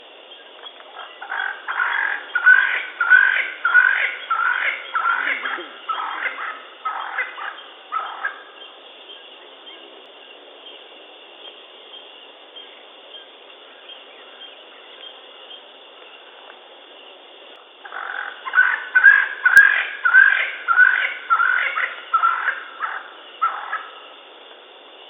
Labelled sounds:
Red-necked Spurfowl (Pternistis afer)
- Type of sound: song
- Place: Mbatamila, Mecula, Niassa, Mozambique
- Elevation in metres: 480
- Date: 2016-12-06 15:51